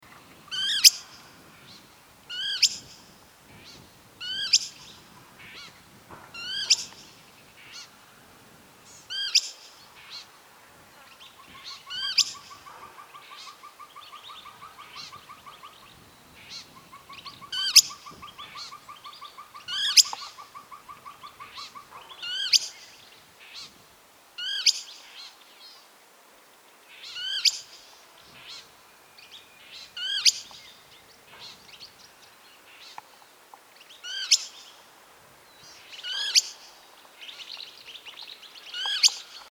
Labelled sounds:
Baird's Flycatcher (Myiodynastes bairdii)
- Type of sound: call
- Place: El Empalme, Loja, Ecuador
- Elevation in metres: 700
- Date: 2018-03-25